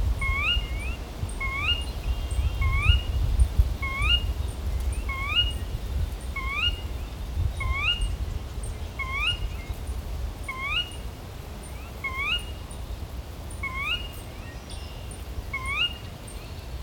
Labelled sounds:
Sora (Porzana carolina)
- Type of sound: song